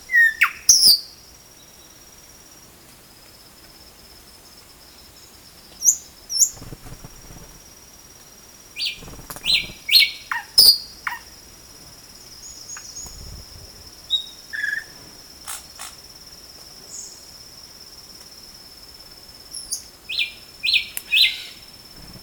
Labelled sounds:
Thrush Nightingale (Luscinia luscinia)